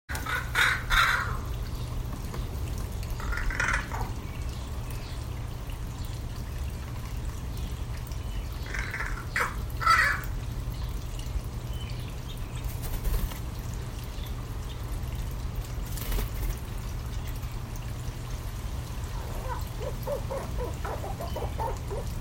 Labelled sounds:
American Crow (Corvus brachyrhynchos)
- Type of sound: alarm call
- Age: adult
- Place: Wedgwood, Seattle, King County, Washington, United States
- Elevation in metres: 100
- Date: 2021-05-22 16:20
- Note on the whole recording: Recorded with Voice Record Pro on iPhone7, normalized to -3dB and converted to mp3. Beginning and end trimmed to remove noises by the recordist but otherwise no modifications. This crow was vocalizing from an exposed rhododendron bush about 7-8 off the ground